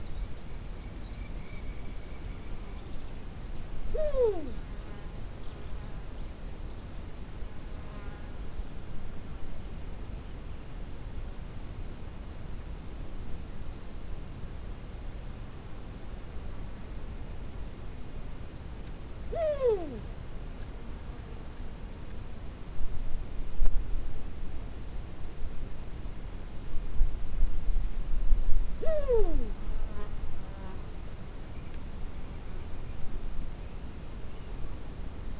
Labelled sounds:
Chatham Pigeon (Hemiphaga chathamensis)
- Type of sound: song
- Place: Taiko Camp, Chatham Island, New Zealand
- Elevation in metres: 160
- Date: 2016-05-04 15:00
- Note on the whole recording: Singing male